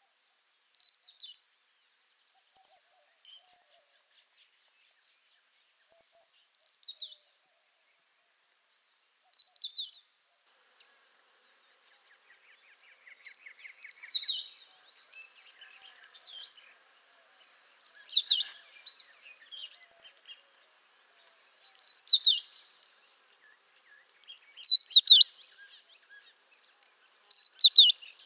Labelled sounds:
Verdin (Auriparus flaviceps)
- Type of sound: song